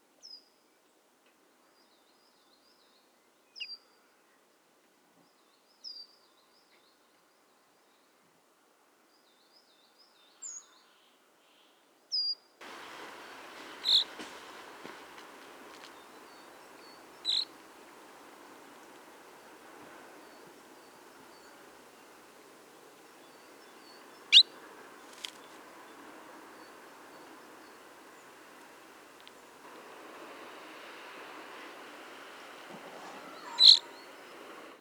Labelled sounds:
Common Chaffinch (Fringilla coelebs)